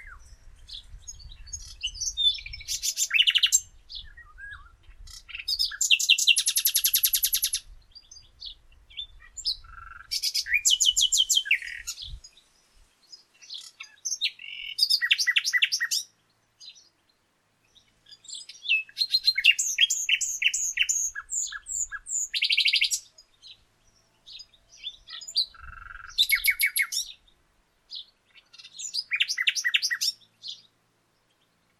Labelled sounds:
Common Nightingale (Luscinia megarhynchos)
- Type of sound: song